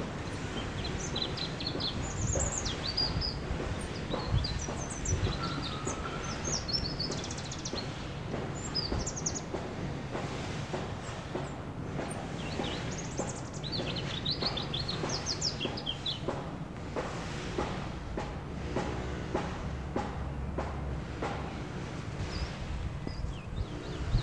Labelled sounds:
Pallas's Leaf Warbler (Phylloscopus proregulus)
- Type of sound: song